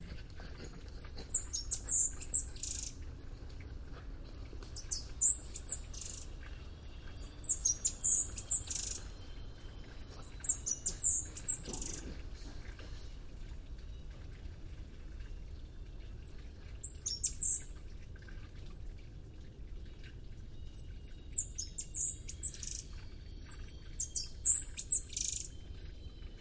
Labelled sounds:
Green-striped Brushfinch (Arremon virenticeps)
- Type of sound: song
- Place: Mex DF entrance Desierto de los Leones, Mexico
- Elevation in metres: 2900
- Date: 2015-11-23 08:00